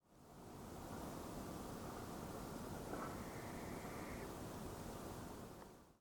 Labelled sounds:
Western Barn Owl (Tyto alba)
- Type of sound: nocturnal flight call
- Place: Kabeltromlebakken, Grenen, Skagen, Fredrikshavn Kommune, Denmark
- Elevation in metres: 0
- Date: 2020-10-11 23:42
- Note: Recorded with Olympus LS-P4 and Primo EM-172 microphones Filters used : Fade in, Fade out, Amplify +15dB